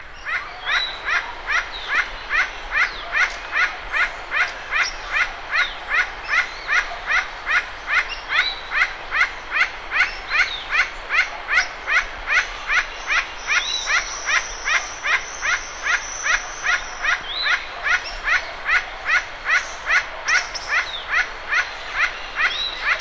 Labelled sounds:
Groove-billed Toucanet (Aulacorhynchus sulcatus)
- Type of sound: song
- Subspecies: calorhynchus
- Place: La Azulita road, Merida, Venezuela
- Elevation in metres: 1200
- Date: 1995-02-26 07:15
- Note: ID certainty 100%. (Archiv. tape 15 side A track 38 seq. A)